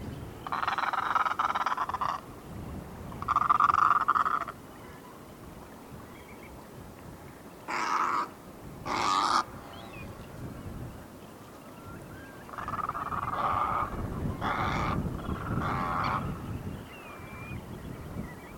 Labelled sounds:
Western Reef Heron (Egretta gularis)
- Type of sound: call, flight call
- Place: Filim, Al Wusta Governorate, Oman
- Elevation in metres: 0
- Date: 2019-11-14 00:00
- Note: 2 birds in flight and foraging. Gap between calls cut. EM172+ ZOOMH5